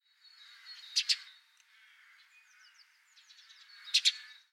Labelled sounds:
Eurasian Tree Sparrow (Passer montanus)
- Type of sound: flight call
- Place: Pinneberg (near Elmshorn), Schleswig-Holstein, Germany
- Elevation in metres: 10
- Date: 2016-04-17 08:40